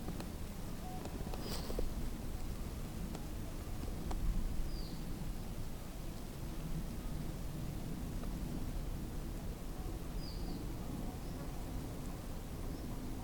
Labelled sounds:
White-crowned Cliff Chat (Thamnolaea coronata)
- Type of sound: call
- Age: adult
- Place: Shai Hills Resource Reserve, Ghana
- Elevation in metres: 80
- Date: 2022-04-21 08:00
- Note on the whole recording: Calling from dense cover at base of escarpment